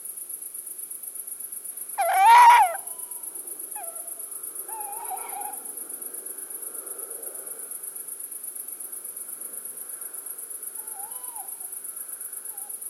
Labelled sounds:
Tawny Owl (Strix aluco)
- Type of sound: call
- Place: Orp-Jauche, Brabant Wallon, Wallonie, Belgium
- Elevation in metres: 100
- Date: 2023-08-12 23:40